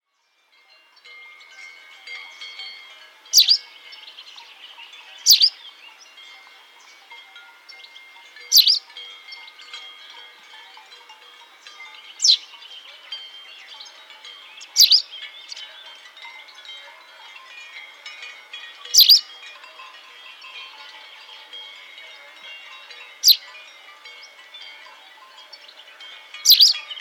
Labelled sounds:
White Wagtail (Motacilla alba)
- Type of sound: call
- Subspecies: alba
- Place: Gänsbrunnen, Thal, Solothurn, Switzerland
- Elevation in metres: 950
- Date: 2017-07-01 07:10